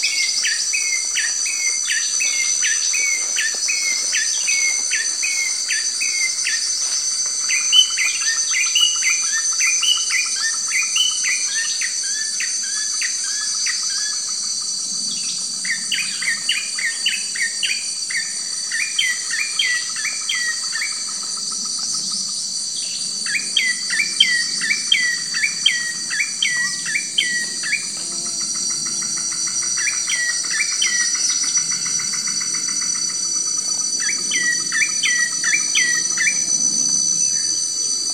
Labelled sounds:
Rufous-tailed Tailorbird (Orthotomus sericeus)
- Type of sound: song
- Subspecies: hesperius
- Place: Johor, Panti Forest Reserve, Malaysia
- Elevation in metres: 30
- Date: 2019-10-12 09:00
- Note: in roadside second growth